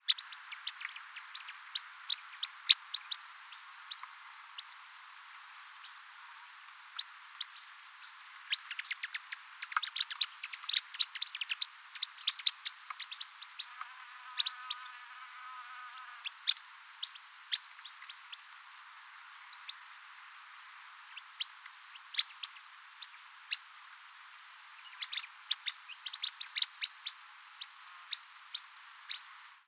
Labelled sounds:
Rufous-banded Miner (Geositta rufipennis)
- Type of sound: alarm call, begging call, call
- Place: Farellones, Region Metropolitana, Chile
- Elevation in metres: 2500
- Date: 2017-03-03 12:00
- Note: I recorded this calls meanwhile the birds were hidden in a rocky area